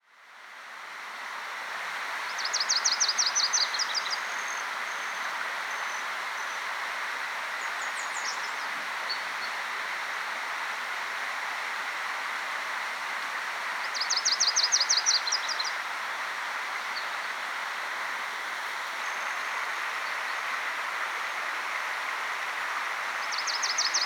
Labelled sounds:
Virginia's Warbler (Leiothlypis virginiae)
- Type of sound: song
- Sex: male
- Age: adult
- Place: S St Vrain Canyon, Boulder Cty, Colorado, United States
- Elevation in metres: 1800
- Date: 2021-05-21 8:21
- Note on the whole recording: natural vocalization from dry sagebrush mountian side near water. Same bird as XC665971